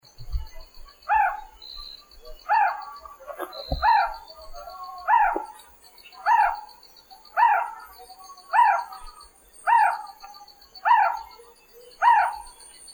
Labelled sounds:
Glittering Kingfisher (Caridonax fulgidus)
- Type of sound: call, song
- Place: Kisol, Flores, Indonesia
- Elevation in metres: 160
- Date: 2015-06-24 08:00